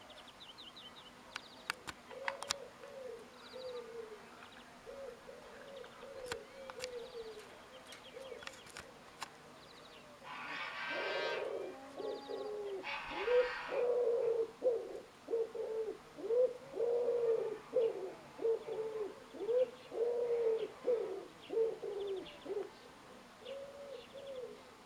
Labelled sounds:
Common Wood Pigeon (Columba palumbus)
- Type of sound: song
- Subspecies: palumbus
- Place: Toky, Pidvolochys'kyi district, Ternopil's'ka oblast, Ukraine
- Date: 2022-05-01 17:32